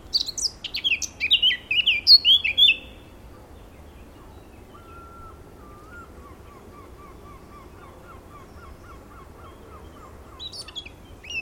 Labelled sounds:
Eurasian Blackcap (Sylvia atricapilla)
- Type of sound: song